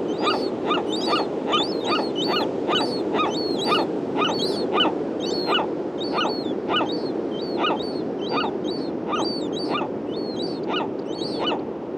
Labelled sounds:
Western Gull (Larus occidentalis)